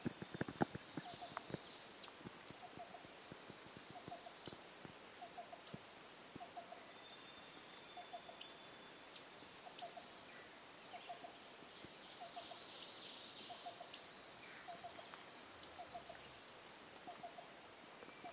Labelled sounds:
Black-billed Cuckoo (Coccyzus erythropthalmus)
- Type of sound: song
- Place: Algonquin Highlands, Haliburton County, Ontario, Canada
- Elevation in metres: 380
- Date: 2015-07-14 07:00
- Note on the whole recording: Singing from roadside with mixed forest on one side and spruce bog on the other side. May also be Yellow-rump warbler, magnolia warbler, vireo sp. and Creeper or Kinglet in background